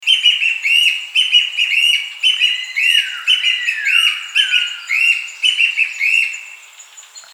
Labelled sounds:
White-breasted Mesite (Mesitornis variegatus)
- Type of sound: song
- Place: Ankarafantsika Nature Reserve, Madagascar
- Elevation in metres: 110
- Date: 2012-10-19